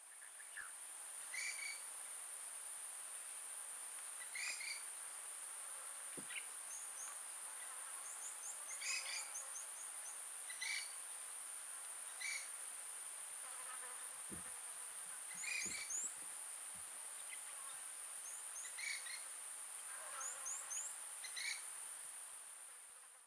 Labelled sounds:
African Grey Woodpecker (Dendropicos goertae)
- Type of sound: call
- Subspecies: goertae
- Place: Forêt de Sangako, Toubacouta, Senegal
- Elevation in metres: 20
- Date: 2017-06-18 19:00